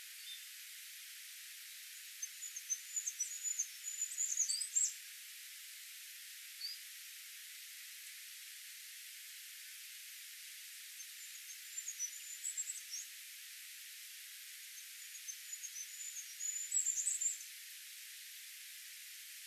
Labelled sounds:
Goldcrest (Regulus regulus)
- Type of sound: song